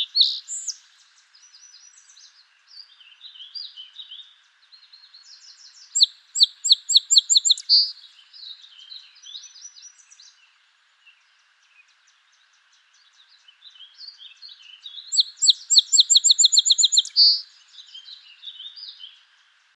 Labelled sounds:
Song Sparrow (Melospiza melodia)
- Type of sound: song